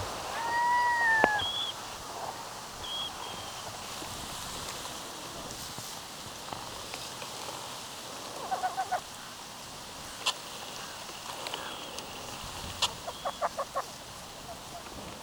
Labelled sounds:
Red-throated Loon (Gavia stellata)
- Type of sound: alarm call
- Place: Stokkseyri, Southern Region, Iceland
- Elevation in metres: 0
- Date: 2018-08-15 21:00